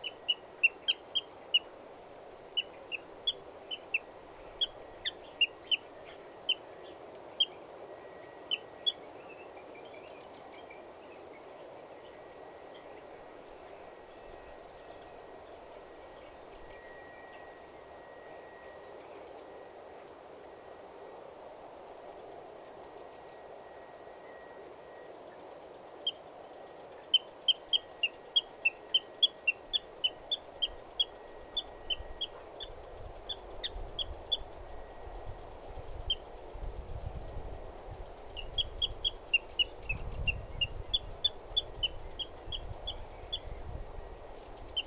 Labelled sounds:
Water Rail (Rallus aquaticus)
- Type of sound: call